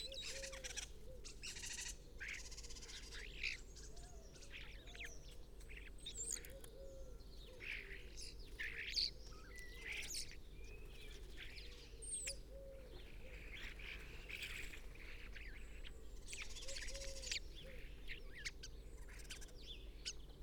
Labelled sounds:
Common Starling (Sturnus vulgaris)
- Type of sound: call